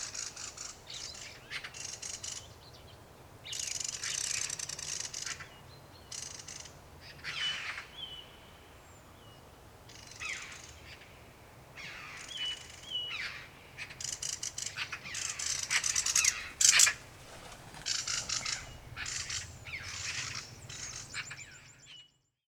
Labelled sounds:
Mistle Thrush (Turdus viscivorus)
- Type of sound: alarm call